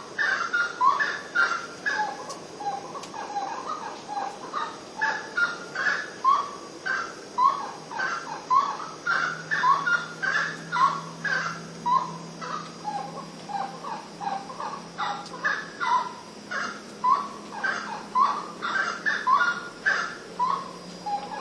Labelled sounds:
Grey-cowled Wood Rail (Aramides cajaneus)
- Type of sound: song